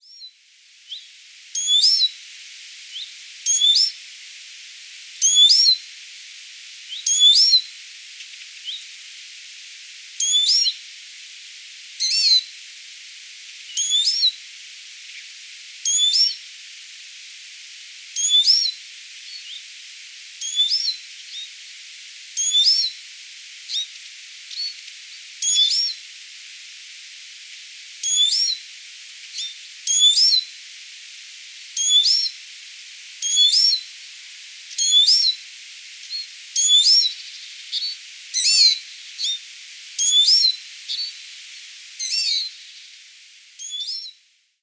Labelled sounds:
Eurasian Siskin (Spinus spinus)
- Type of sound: call
- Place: Sør-Fron, Oppland, Norway
- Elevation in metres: 800
- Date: 2015-04-02 07:00